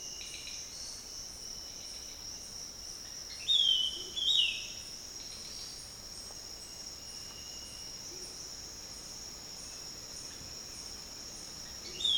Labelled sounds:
Ringed Antpipit (Corythopis torquatus)